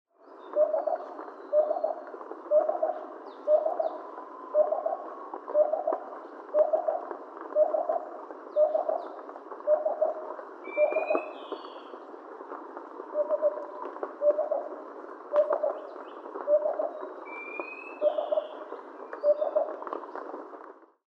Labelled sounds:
Golden-whiskered Barbet (Psilopogon chrysopogon)
- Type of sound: song
- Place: Base of Old road to Fraser's Hill. The Gap, Pahang, Malaysia
- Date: 2014-05-27 08:15